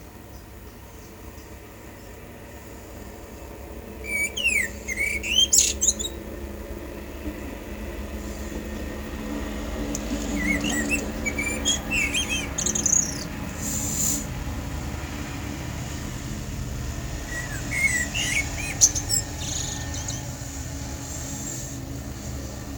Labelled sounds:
Common Blackbird (Turdus merula)
- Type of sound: song